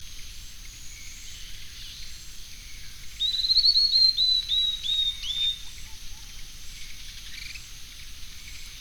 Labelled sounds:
Brown Jacamar (Brachygalba lugubris)
- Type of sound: song
- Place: Carajás, Salobo area, Pará, Brazil
- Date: 2005-01-14 13:00
- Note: ID certainty 100%. (Archiv. tape 354 side A track 27 seq. B)